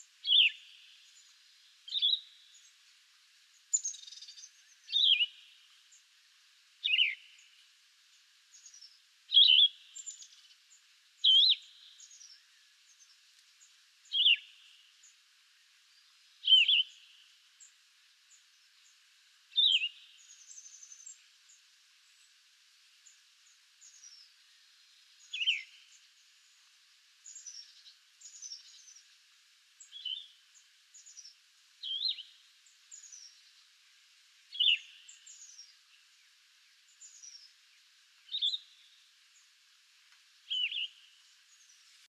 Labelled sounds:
Yellow-throated Vireo (Vireo flavifrons)
- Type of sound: song